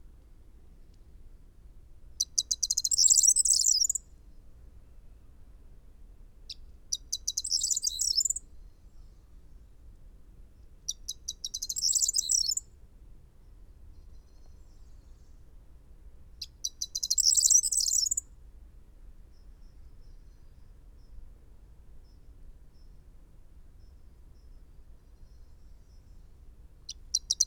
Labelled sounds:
Corn Bunting (Emberiza calandra)
- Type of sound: call